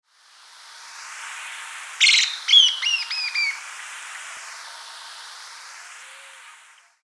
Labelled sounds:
Narrow-billed Woodcreeper (Lepidocolaptes angustirostris)
- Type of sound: song
- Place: Laguna Blanca, San Pedro, Paraguay
- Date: 2000-04-22